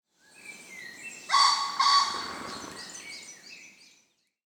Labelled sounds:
Common Pheasant (Phasianus colchicus)
- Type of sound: song, wing flaps
- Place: Ziarat, Golestan Province, Iran
- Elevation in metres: 1200
- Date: 2022-04-26 12:25
- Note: m10 + clippy em272